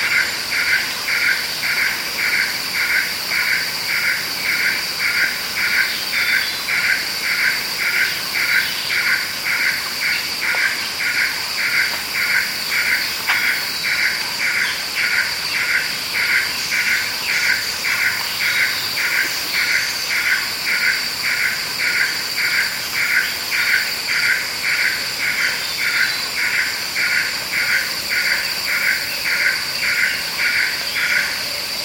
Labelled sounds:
Blue-eared Barbet (Psilopogon duvaucelii)
- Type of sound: call